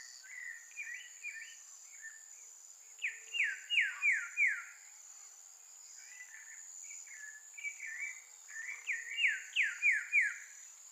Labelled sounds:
Blue-grey Saltator (Saltator coerulescens)
- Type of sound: song